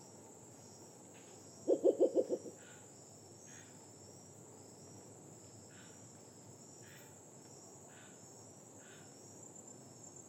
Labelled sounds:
Spectacled Owl (Pulsatrix perspicillata)
- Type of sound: song